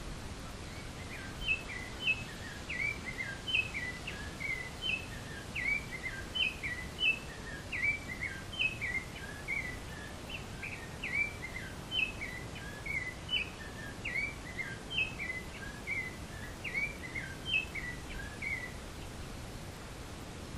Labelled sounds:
Rufous-bellied Thrush (Turdus rufiventris)
- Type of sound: song
- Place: Estrada do Balneário, PARNA Lagoa do Peixe, Mostardas, Rio Grande do Sul, Brazil
- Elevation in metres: 0
- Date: 2013-10-24 16:00